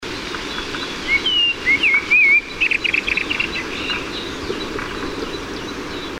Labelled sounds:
Indian Blackbird (Turdus simillimus)
- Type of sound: song
- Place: gir national park gujarat, India
- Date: 2012-06-15